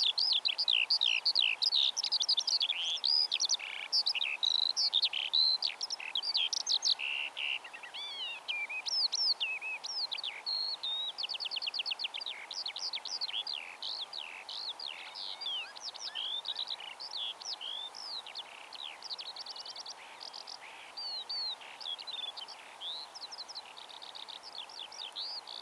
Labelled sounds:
Eurasian Skylark (Alauda arvensis)
- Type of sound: song